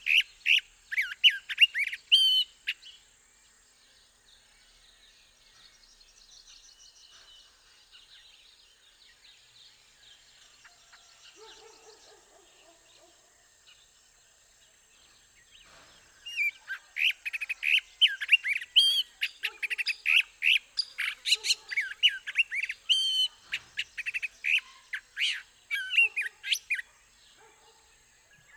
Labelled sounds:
Curve-billed Thrasher (Toxostoma curvirostre)